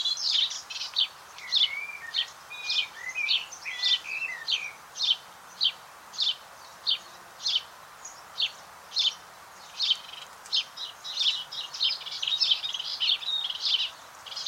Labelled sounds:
Melodious Warbler (Hippolais polyglotta)
- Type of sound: song